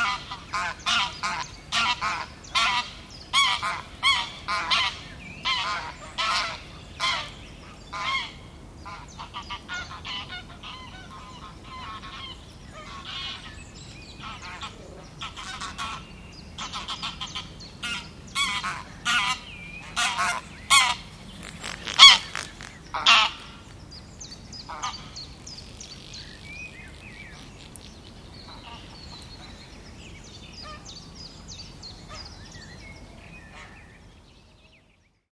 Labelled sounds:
Greylag Goose (Anser anser)
- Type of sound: call